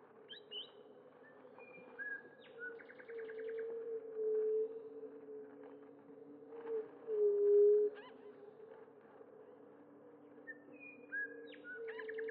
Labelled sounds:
White-tipped Dove (Leptotila verreauxi)
- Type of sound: song